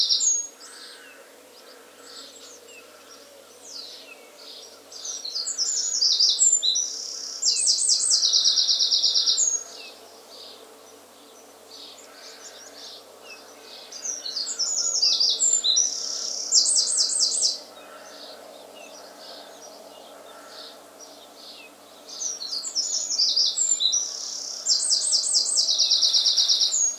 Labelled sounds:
Eurasian Bullfinch (Pyrrhula pyrrhula)
- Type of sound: call, flight call
- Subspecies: pileata
- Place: Knott End-on-Sea, Fylde, Lancashire, England, United Kingdom
- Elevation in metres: 0
- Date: 2021-04-30 06:00